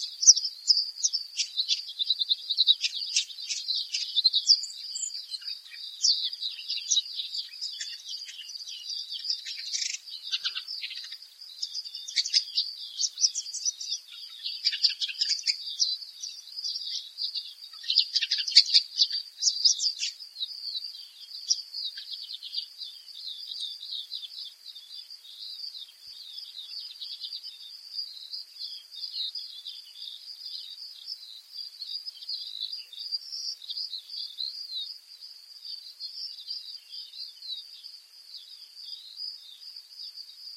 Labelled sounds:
Red-backed Shrike (Lanius collurio)
- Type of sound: song